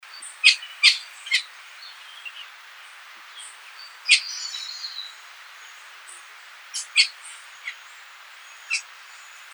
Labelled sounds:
Long-billed Bernieria (Bernieria madagascariensis)
- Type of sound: call
- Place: Ranomafana National Park, Madagascar
- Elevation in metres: 950
- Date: 2012-11-12